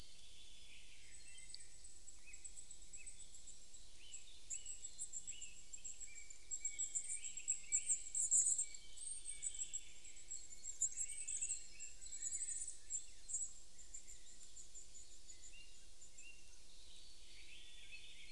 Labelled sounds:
Common Firecrest (Regulus ignicapilla)
- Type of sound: call, song
- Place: Bieszczady Mts., Gmina Baligród (near Jabłonki), leski, Podkarpackie, Poland
- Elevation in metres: 700
- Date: 2020-04-23 19:50